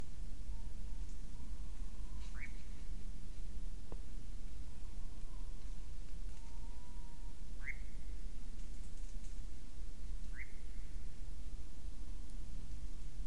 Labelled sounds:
European Nightjar (Caprimulgus europaeus)
- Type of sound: flight call
- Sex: male
- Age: adult
- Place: Bishops Wood, near Chipnall, Shropshire/Staffordshire, England, United Kingdom
- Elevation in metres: 140
- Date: 2020-06-03 22:30
- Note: Flight Call